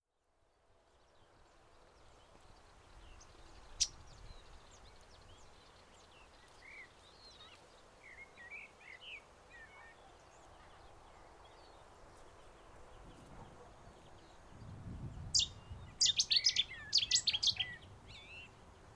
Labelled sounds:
Cetti's Warbler (Cettia cetti)
- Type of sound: alarm call, begging call, song
- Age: adult, juvenile
- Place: Sentina Natural Regional Reserve, San Benedetto del Tronto, AP, Italy
- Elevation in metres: 0
- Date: 2020-06-15 15:00
- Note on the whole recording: Male with fledged youngster begging for food among reeds